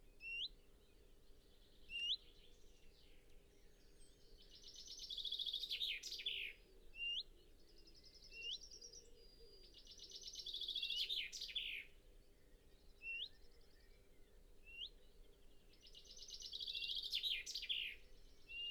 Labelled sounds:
Willow Warbler (Phylloscopus trochilus)